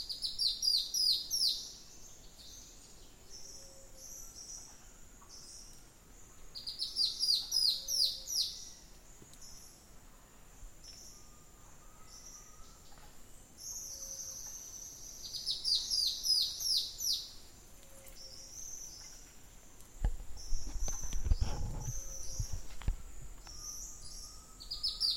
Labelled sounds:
Black-throated Antbird (Myrmophylax atrothorax)
- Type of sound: song